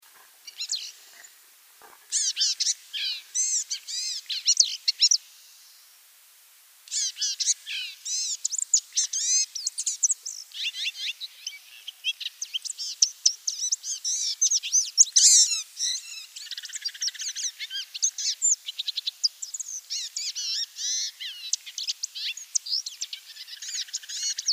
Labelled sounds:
Blue-grey Gnatcatcher (Polioptila caerulea)
- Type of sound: call, song
- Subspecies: obscura
- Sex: male
- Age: adult
- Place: Arroyo La Bocana, Ensenada, Baja California, Mexico
- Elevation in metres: 300
- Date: 2021-04-20 09:33
- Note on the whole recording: complex song from three birds, 4 m up inside the top of a mesquite, moving off in a chasing or following scenario; a group competing to determine the final pair as best guess; includes mimicry of, e.g., Icterus cucullatus